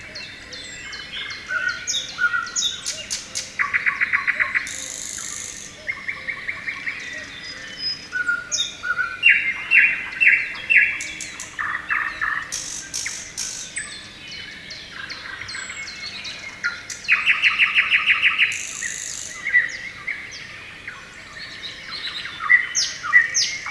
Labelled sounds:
Thrush Nightingale (Luscinia luscinia)
- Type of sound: song